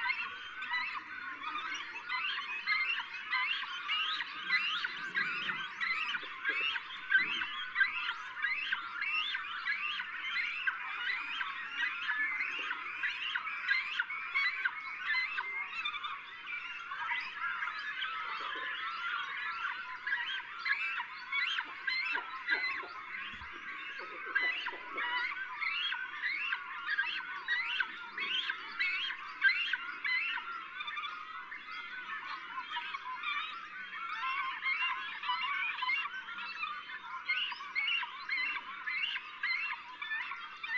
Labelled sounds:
Great Cormorant (Phalacrocorax carbo)